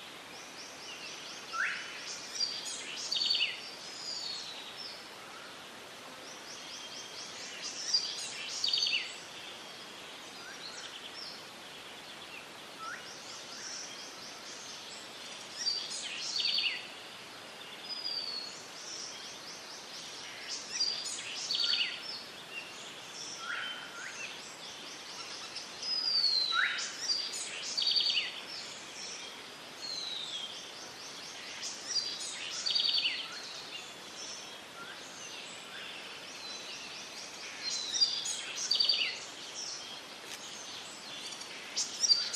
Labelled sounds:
House Wren (Troglodytes aedon)
- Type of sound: song